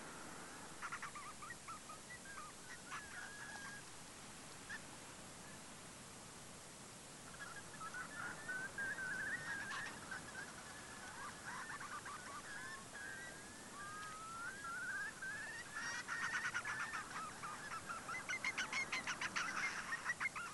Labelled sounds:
Eurasian Whimbrel (Numenius phaeopus)
- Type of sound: chatter